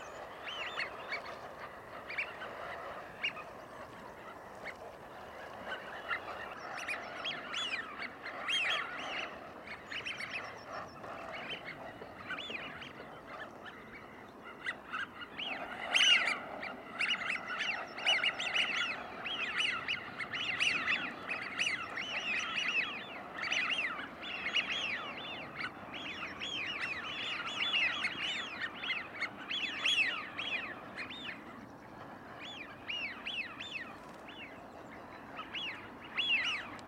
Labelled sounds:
Eurasian Wigeon (Mareca penelope)
- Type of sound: call